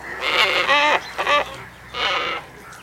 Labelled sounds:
Glossy Ibis (Plegadis falcinellus)
- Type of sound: flight call
- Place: Vauvert, Gard, Occitanie, France
- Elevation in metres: 0
- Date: 2017-03-11 06:30